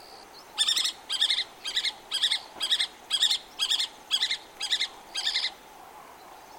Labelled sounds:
Olive Woodpecker (Dendropicos griseocephalus)
- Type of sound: call
- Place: Manyoni, Singida, Tanzania
- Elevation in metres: 1400
- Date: 2014-08-28 07:15